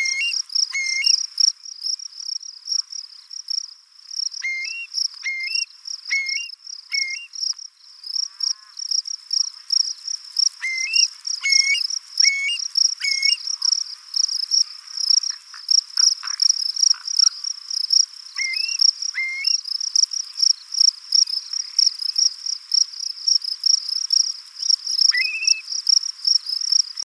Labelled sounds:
Long-billed Curlew (Numenius americanus)
- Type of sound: call